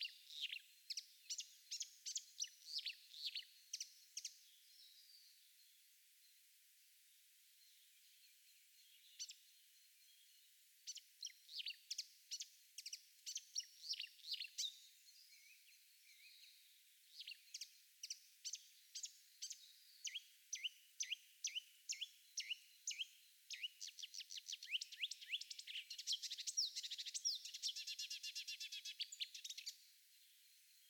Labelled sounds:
Marsh Warbler (Acrocephalus palustris)
- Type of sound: song